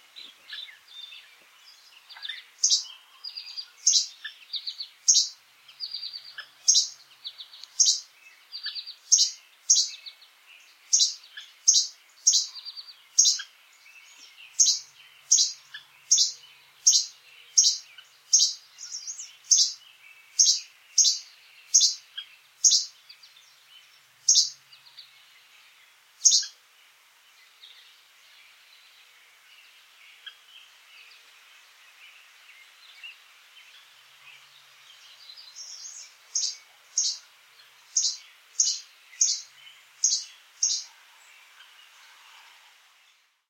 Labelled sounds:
Least Flycatcher (Empidonax minimus)